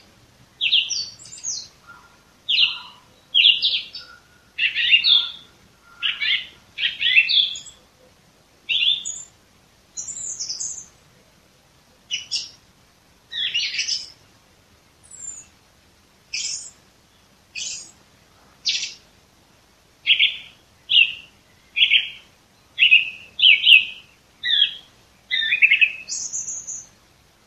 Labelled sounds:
Song Thrush (Turdus philomelos)